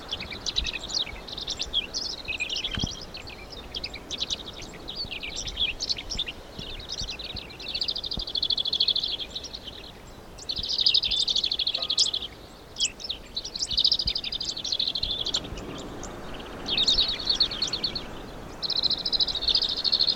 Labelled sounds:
Melodious Lark (Mirafra cheniana)